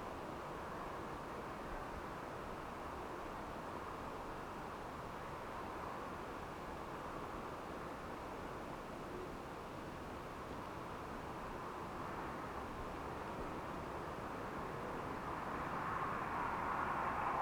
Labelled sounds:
Tawny Owl (Strix aluco)
- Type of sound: song